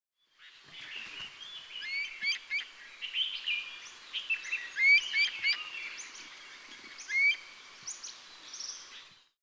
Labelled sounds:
Mountain Hawk-Eagle (Nisaetus nipalensis)